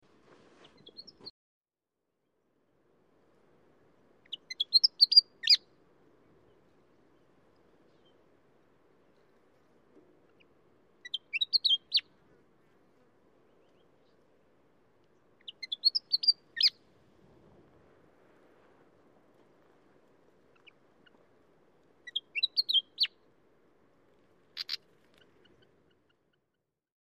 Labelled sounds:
Willie Wagtail (Rhipidura leucophrys)
- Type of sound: song
- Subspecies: leucophrys
- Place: Monkey Mia, Shark Bay, Australia
- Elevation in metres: 20
- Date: 2012-05-14 10:16
- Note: Recording Equipment: Telinga Pro 7 Dat Mic, Sound Devices 702